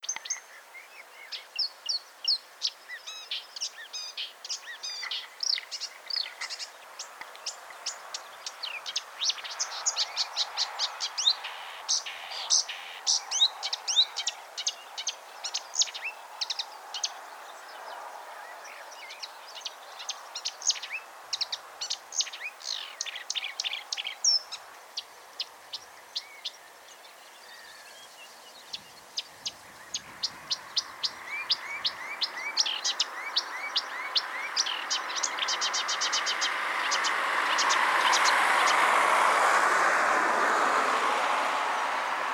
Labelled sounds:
Marsh Warbler (Acrocephalus palustris)
- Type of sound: song
- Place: Dourges, Pas-de-Calais, Hauts-de-France, France
- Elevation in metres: 30
- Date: 2018-05-19 09:30